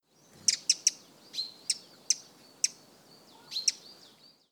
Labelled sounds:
Eurasian Wren (Troglodytes troglodytes)
- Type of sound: call
- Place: Çamlıyayla, Mersin, Turkey
- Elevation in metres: 1100
- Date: 2020-12-25 07:55
- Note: d-100 + em272 stereo clippy